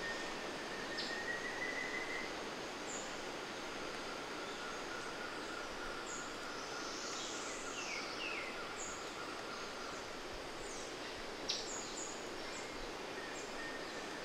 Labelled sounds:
Mayan Antthrush (Formicarius moniliger)
- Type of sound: song